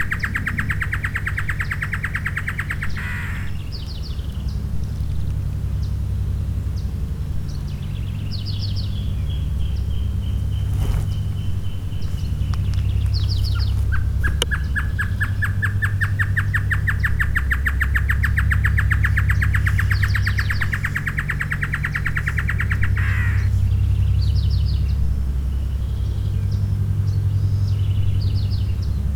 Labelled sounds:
Great Antshrike (Taraba major)
- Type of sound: song